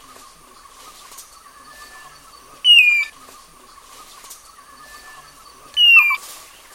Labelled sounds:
Silver-breasted Broadbill (Serilophus lunatus)
- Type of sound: song
- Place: Bokor National Park, Kampot Province, Cambodia
- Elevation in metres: 950
- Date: 2016-02-12 10:30